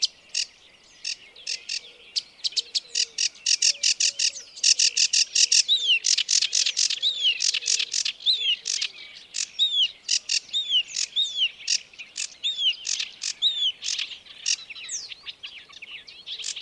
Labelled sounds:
Sedge Warbler (Acrocephalus schoenobaenus)
- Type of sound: song